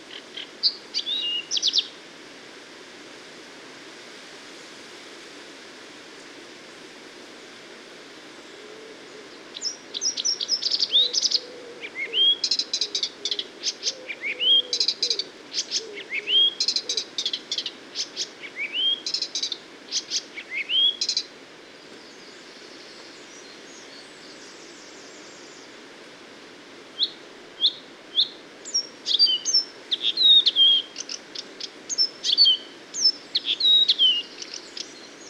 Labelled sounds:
Blyth's Reed Warbler (Acrocephalus dumetorum)
- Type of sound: song